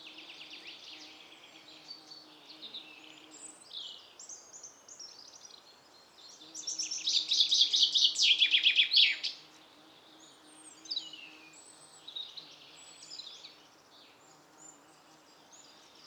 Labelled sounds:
Common Chaffinch (Fringilla coelebs)